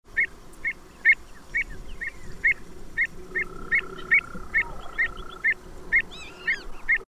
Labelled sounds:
Pied Avocet (Recurvirostra avosetta)
- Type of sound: alarm call
- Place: Gmina Leszno (near Białutki), Warsaw West County, Masovian Voivodeship, Poland
- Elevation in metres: 90
- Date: 2016-05-21 14:00